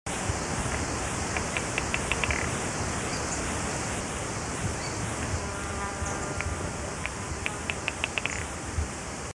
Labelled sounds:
Red-crested Cotinga (Ampelion rubrocristatus)
- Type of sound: song
- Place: Cochabamba: between Cerro Pucar Pata and Cerro Khora Pampa, Ayopaya range, Bolivia
- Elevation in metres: 3400
- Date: 1997-10-21 6:45
- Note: Ref: NK CLXVIB 490, 501